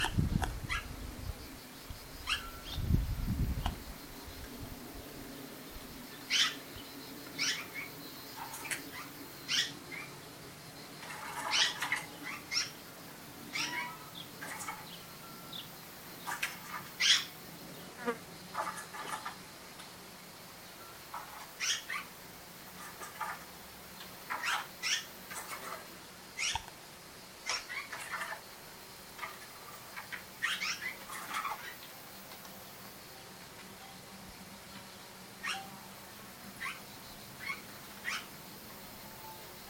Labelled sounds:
Red-rumped Swallow (Cecropis daurica)
- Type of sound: begging call, call
- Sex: female, male
- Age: adult, juvenile
- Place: Etoloakarnania, Western Greece, Decentralized Administration of Peloponnese, Western Greece and the Ionian, Greece
- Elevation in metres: 10
- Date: 2023-06-14 12:00
- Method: in the hand
- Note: 2 pars vith juv in the nest - feeding. In an empty animal building